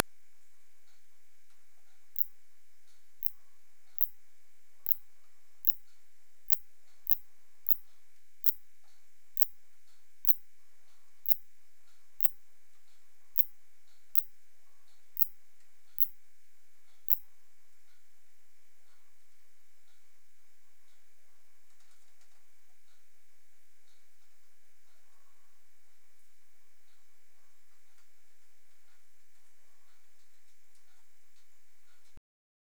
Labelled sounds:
Mediterranean Katydid (Phaneroptera nana)
- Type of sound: ? calling song
- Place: Baden-Württemberg, Heidelberg, 28 vii 2018, coll. Martina Heller, location:, Germany
- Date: 2018-08-01 00:19